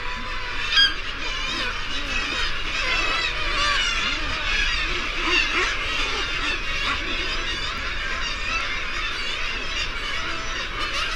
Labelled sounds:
Black-legged Kittiwake (Rissa tridactyla)